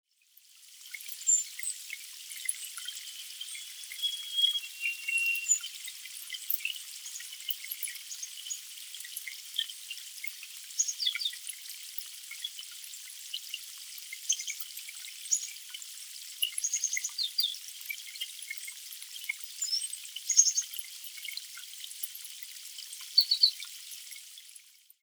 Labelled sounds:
Green-backed Tit (Parus monticolus)
- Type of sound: call
- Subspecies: yunnanensis
- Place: Lugu Lake, Ninglang, Yunnan, China
- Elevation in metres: 2900
- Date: 2021-07-15 10:00